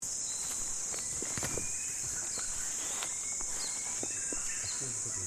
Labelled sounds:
Fraser's Rufous Thrush (Stizorhina fraseri)
- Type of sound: song
- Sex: male
- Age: adult
- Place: Mbam et Djerem National Park, main forest transect, ecotone savanna-forest, Cameroon
- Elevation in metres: 800
- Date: 2019-03-06 09:00
- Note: Heard on forest interior near the saline, maybe from understory. Recording distance was 30 meters for me